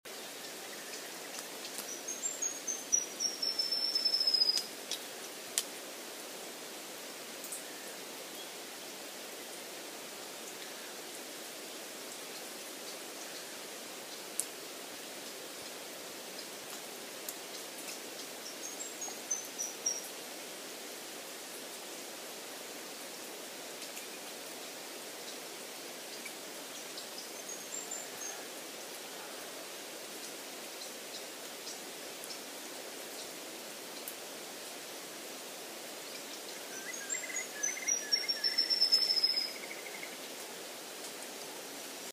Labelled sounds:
Mangrove Fantail (Rhipidura phasiana)
- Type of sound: call, song
- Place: Broome Bird Observatory, Western Australia, Australia
- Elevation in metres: 20
- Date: 2015-05-04 07:02
- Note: Calling from within dense Grey Mangrove stand